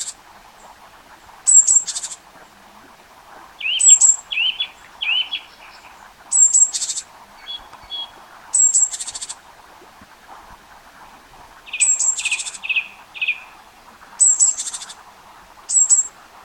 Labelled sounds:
Great Tit (Parus major)
- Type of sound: call